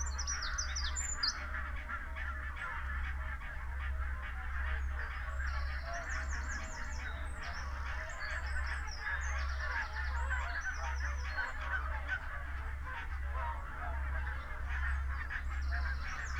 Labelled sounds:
Barnacle Goose (Branta leucopsis)